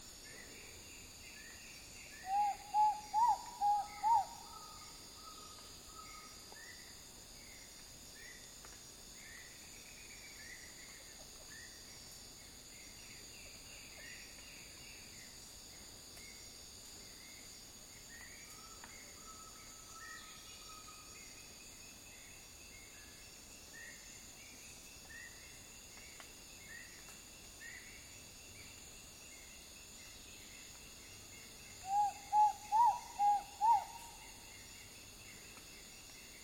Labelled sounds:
Spotted Antpitta (Hylopezus macularius)
- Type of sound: call, song
- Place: Suriname Brownsberg Natuurpark, Brokopondo, Suriname
- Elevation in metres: 480
- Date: 2012-11-30 07:32